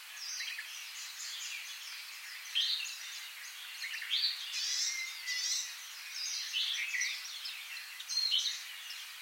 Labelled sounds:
Oahu Amakihi (Chlorodrepanis flava)
- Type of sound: call
- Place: Honolulu Watershed Forest Reserve (near Honolulu), Honolulu County, Hawaii, United States
- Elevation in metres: 440
- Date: 2015-01-08 08:00